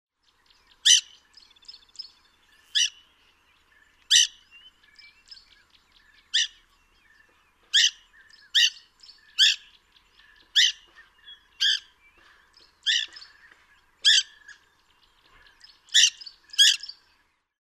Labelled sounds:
Piapiac (Ptilostomus afer)
- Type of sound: call
- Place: Murchison falls National Park, Uganda
- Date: 2022-06-16 10:00
- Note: Calls of a juvenile bird